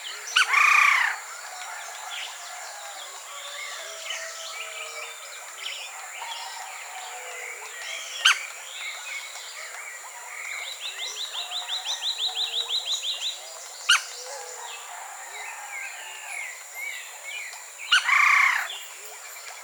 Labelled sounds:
Lineated Woodpecker (Dryocopus lineatus)
- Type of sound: call
- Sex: male
- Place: Mana Dulce, Cundinamarca, Colombia
- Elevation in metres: 380
- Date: 2020-03-30 07:30
- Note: same ind. as XC540372